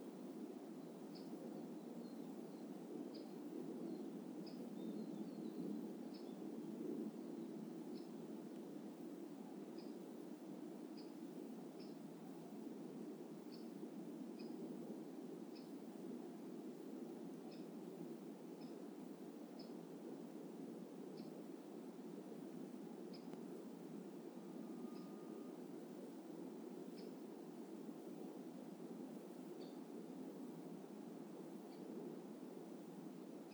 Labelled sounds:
Great Spotted Woodpecker (Dendrocopos major)
- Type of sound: alarm call